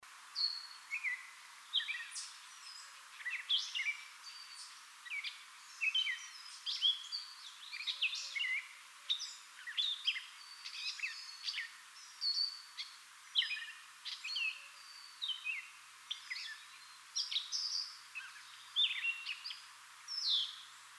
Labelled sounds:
Grey Catbird (Dumetella carolinensis)
- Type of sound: song
- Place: Paint Creek Trail--Gunn to Adams, Oakland County, Michigan, United States
- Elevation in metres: 260
- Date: 2016-06-09 09:30